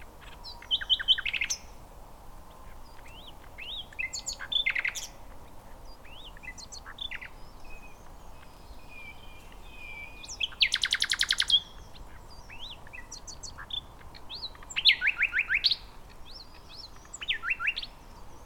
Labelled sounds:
Common Nightingale (Luscinia megarhynchos)
- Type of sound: song